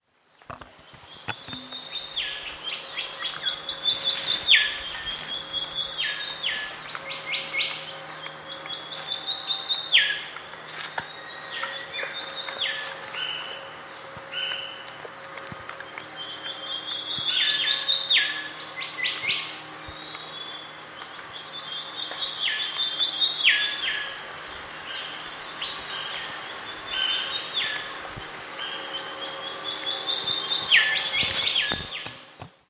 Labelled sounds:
Mangrove Whistler (Pachycephala cinerea)
- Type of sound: call, song
- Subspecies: cinerea
- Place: Kuala Selangor Nature Park (near Kuala Selangor), Selangor, Malaysia
- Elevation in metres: 10
- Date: 2018-12-26 11:00